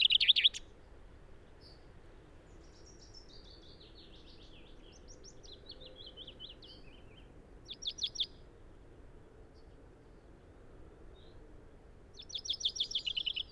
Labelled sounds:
Common Chaffinch (Fringilla coelebs)